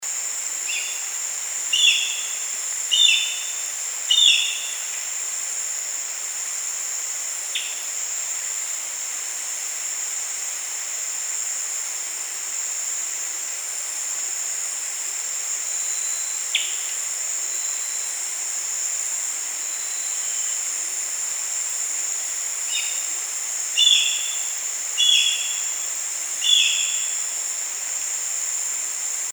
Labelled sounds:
Doria's Goshawk (Megatriorchis doriae)
- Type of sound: call
- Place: Dablin Creek, Tabubil, Western Province, Papua New Guinea
- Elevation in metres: 840
- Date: 2007-06-17 16:06